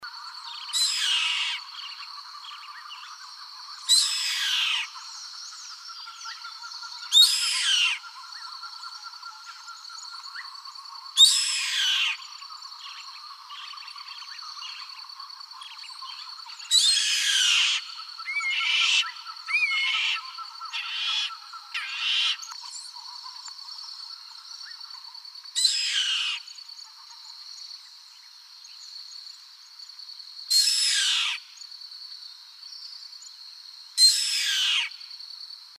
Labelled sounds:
Yellow-headed Caracara (Milvago chimachima)
- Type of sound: call, song
- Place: Inhotim, Brumadinho, Minas Gerais State, Brazil
- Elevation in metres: 800
- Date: 2009-12-19 06:22